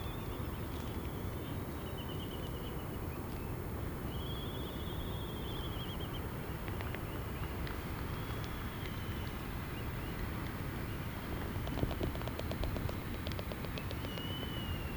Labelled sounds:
Black-footed Albatross (Phoebastria nigripes)
- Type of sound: call